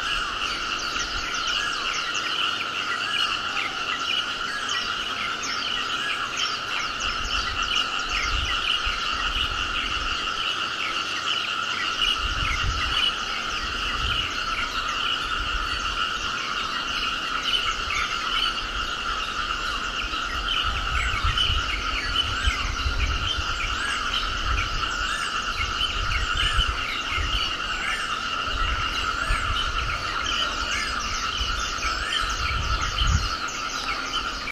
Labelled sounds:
Asian Koel (Eudynamys scolopaceus)
- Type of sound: song